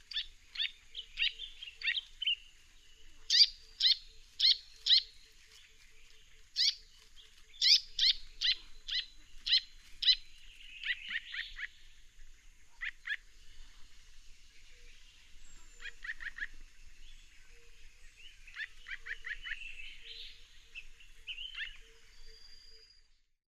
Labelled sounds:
Grey-backed Camaroptera (Camaroptera brevicaudata)
- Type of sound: call